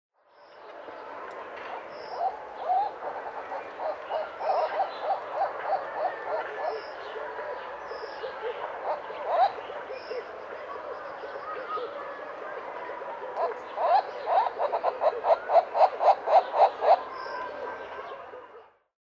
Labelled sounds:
White-cheeked Turaco (Menelikornis leucotis)
- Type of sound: song
- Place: Negash lodge, Ethiopia
- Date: 2015-12-20 16:00